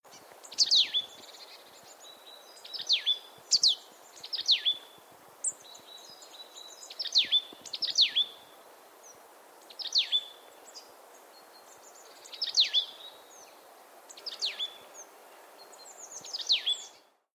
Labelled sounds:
Marsh Tit (Poecile palustris)
- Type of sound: call
- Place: Radelfingen, Aarberg, Bern, Switzerland
- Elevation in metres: 460
- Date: 2018-03-05 13:15